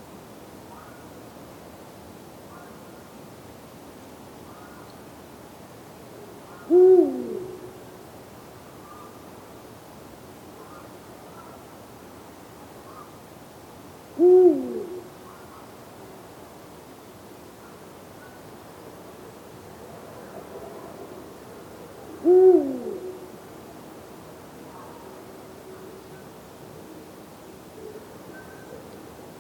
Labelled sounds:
Eurasian Eagle-Owl (Bubo bubo)
- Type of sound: song